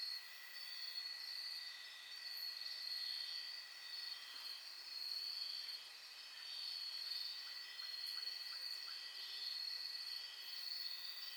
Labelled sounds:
Middle American Screech Owl (Megascops guatemalae)
- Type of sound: song